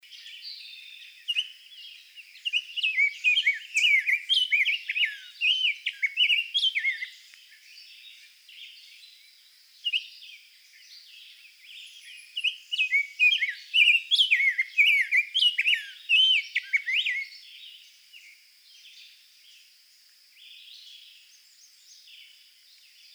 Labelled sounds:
Rose-breasted Grosbeak (Pheucticus ludovicianus)
- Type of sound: song
- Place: Old Mine Rd N Van Ness Rd, Sussex Co., NJ, United States
- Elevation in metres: 130
- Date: 2012-05-13 15:15
- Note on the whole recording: Response to playback from a male perched on dead branches about 10m up amid planted larches and second growth. Appeared to be an adult male, but red seemed to reach bill. Passing vehicles are edited out of cut